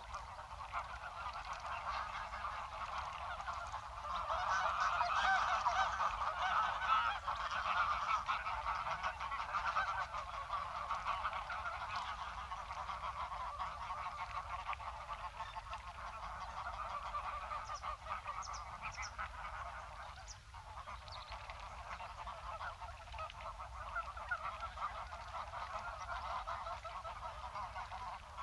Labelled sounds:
Greylag Goose (Anser anser)